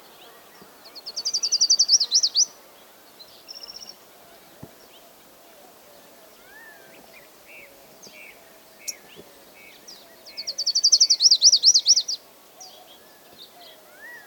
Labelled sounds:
Lucy's Warbler (Leiothlypis luciae)
- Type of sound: call, song
- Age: adult
- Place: Finisterra, Pima County, Arizona, United States
- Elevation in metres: 950
- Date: 2023-04-29 07:00
- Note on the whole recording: Vocalizing from a mesquite tree at eye level. Trimmed and normalized